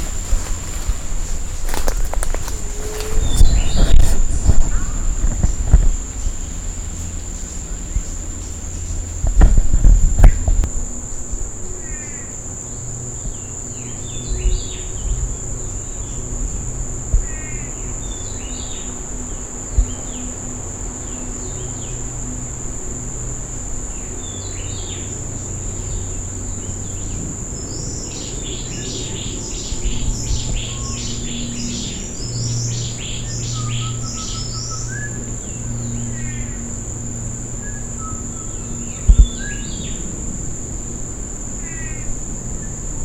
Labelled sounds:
Long-tailed Manakin (Chiroxiphia linearis)
- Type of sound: song